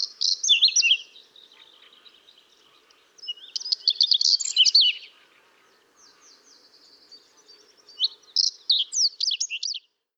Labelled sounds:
Whinchat (Saxicola rubetra)
- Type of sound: song